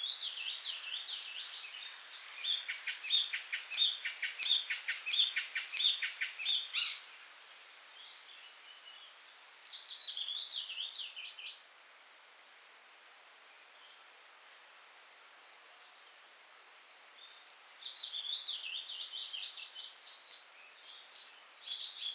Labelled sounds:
Icterine Warbler (Hippolais icterina)